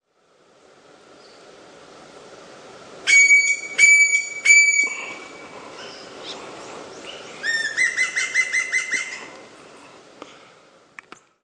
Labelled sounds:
Ringed Woodpecker (Celeus torquatus)
- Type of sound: call
- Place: Sooretama - ES, Brazil
- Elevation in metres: 0
- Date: 2009-10-16 16:00